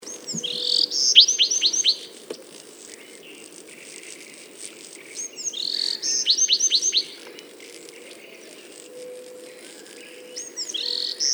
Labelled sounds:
Bewick's Wren (Thryomanes bewickii)
- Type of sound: call, song
- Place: Sand Creek Road, Colusa County, California, United States
- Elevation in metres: 140
- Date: 2016-04-20 08:01
- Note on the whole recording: Set of recordings of one individual over about 20 minutes using 4-5 different song types from his repertoire